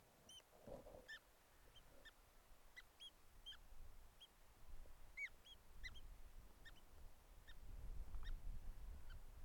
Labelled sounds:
Black-bellied Storm Petrel (Fregetta tropica)
- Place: Ile Haute, France
- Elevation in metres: 90
- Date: 2020-12-02 16:00